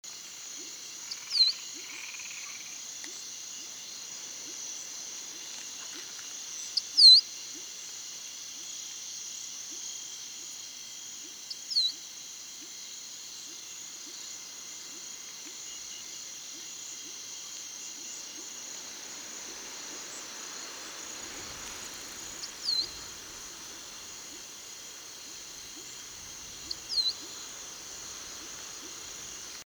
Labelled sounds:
Spot-tailed Nightjar (Hydropsalis maculicaudus)
- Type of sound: song
- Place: Parque Nacional da Serra do Cipó, Minas Gerais State, Brazil
- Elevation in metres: 800
- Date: 2002-10-28 18:28
- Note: Road to Serra Morena - grassland with scattered bushes, bordered by gallery forest